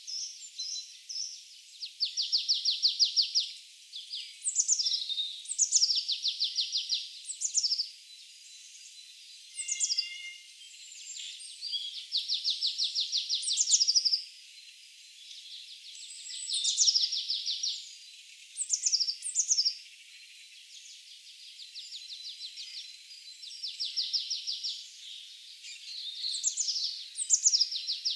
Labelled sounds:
Marsh Tit (Poecile palustris)
- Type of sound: song